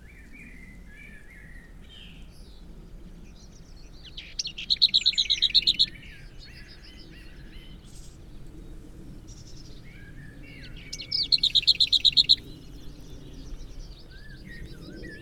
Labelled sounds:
Lesser Whitethroat (Curruca curruca)
- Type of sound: song